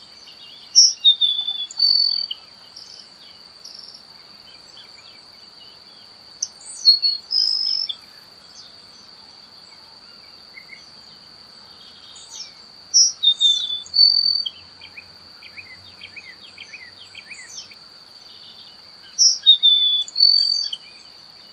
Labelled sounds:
Grassland Sparrow (Ammodramus humeralis)
- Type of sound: song
- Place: Setor Samambaia, mata seca, perto da UFG-Agronomia, Goiânia-Goiás, Brazil
- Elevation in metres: 750
- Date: 2020-03-31 6:48